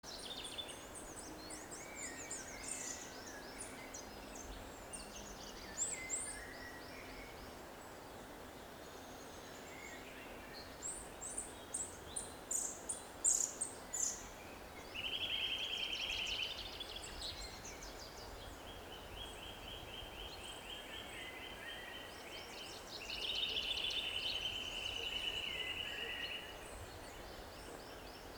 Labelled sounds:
Eurasian Nuthatch (Sitta europaea)
- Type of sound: call, song
- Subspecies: rubiginosa
- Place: Lerik, Ardabil Province, Azerbaijan
- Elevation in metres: 1100
- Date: 2019-04-05 13:00